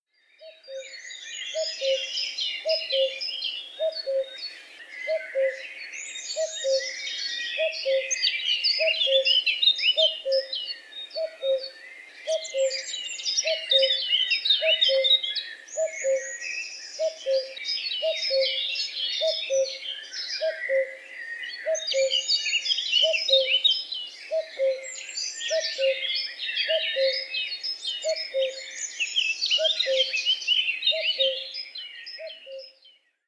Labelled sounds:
Common Cuckoo (Cuculus canorus)
- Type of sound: song
- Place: Albé, Bas-Rhin, Alsace, France
- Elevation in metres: 420
- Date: 2016-05-07 05:36